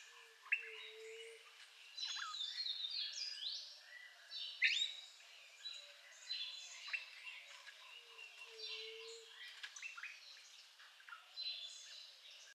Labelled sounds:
Blue Mockingbird (Melanotis caerulescens)
- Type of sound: song